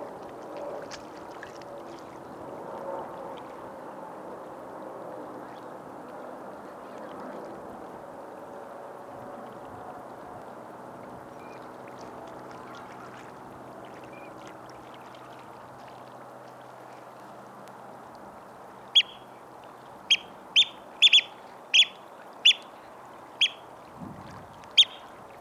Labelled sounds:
Eurasian Oystercatcher (Haematopus ostralegus)
- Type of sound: call